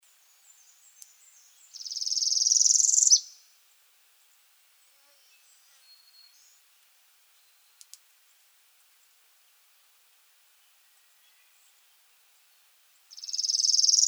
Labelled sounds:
Northern Parula (Setophaga americana)
- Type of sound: song
- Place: Seawall, ME, United States
- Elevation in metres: 0
- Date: 2014-07-11 07:00